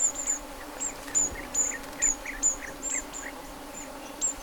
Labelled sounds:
Kandt's Waxbill (Estrilda kandti)
- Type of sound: call
- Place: Bufumbira (near Kisoro), Kisoro, Western Region, Uganda
- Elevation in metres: 2700
- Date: 2018-07-13 00:00